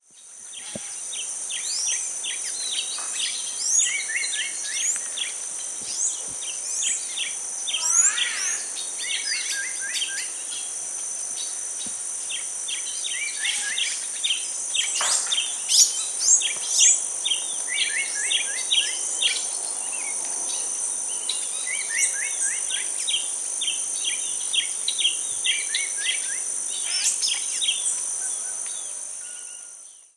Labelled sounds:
White-lined Tanager (Tachyphonus rufus)
- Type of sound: song
- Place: Roura, Beauséjour, French Guiana
- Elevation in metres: 110
- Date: 2019-11-17 08:00